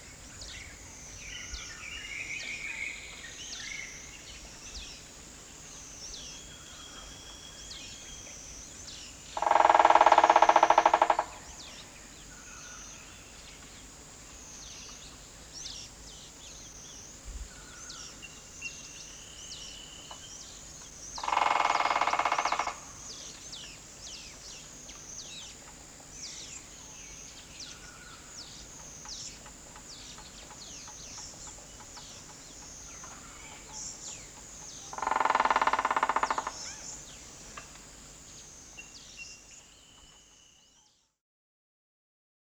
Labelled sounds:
Pale-headed Woodpecker (Gecinulus grantia)
- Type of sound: song